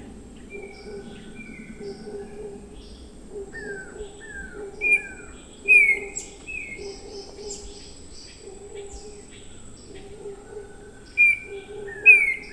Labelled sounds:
Chestnut-backed Antbird (Poliocrania exsul)
- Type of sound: song